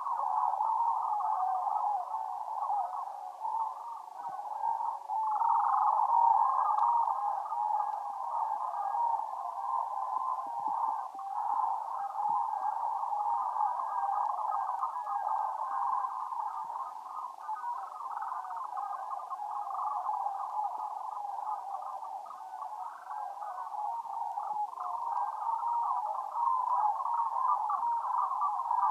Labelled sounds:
Sandhill Crane (Antigone canadensis)
- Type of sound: call